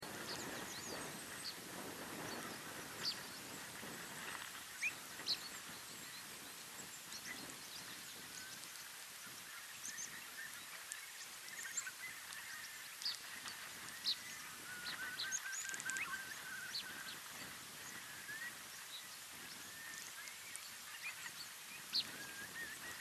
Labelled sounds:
Richard's Pipit (Anthus richardi)
- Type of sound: call
- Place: Lauwersoog, Kustweg, Netherlands
- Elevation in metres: 0
- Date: 2020-10-21 09:00
- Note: Recored during migration count. Bird(s?) not seen